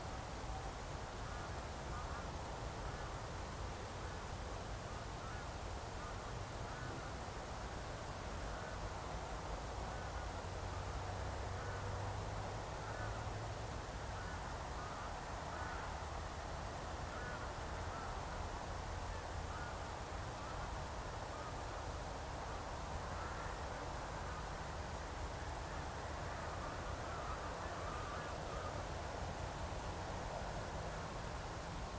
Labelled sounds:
Greylag Goose (Anser anser)
- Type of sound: nocturnal flight call
- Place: Ossun, Hautes-Pyrénées, Occitanie, France
- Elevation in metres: 360
- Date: 2020-11-05 20:30
- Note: group of gooses